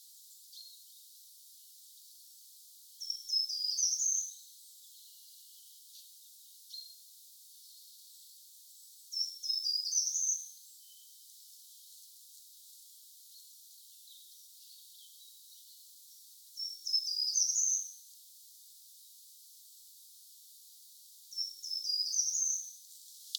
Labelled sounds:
Short-toed Treecreeper (Certhia brachydactyla)
- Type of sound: song